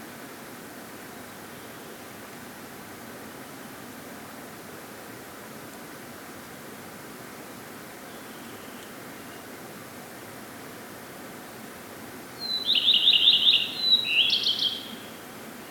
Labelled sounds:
Common Redstart (Phoenicurus phoenicurus)
- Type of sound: song